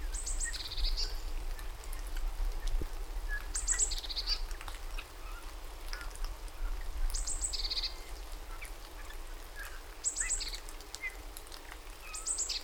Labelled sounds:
Eurasian Bullfinch (Pyrrhula pyrrhula)
- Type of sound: song